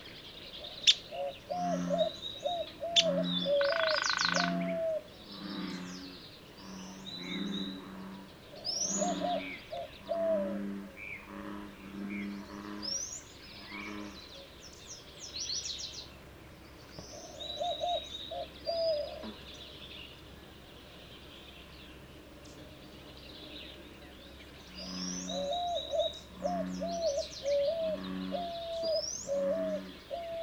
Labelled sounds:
White-winged Dove (Zenaida asiatica)
- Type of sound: song